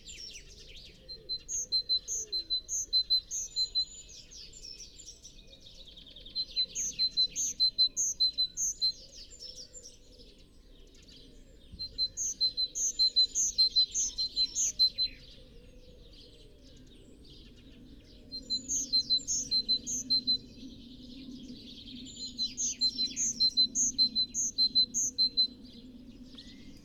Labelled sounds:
Great Tit (Parus major)
- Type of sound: song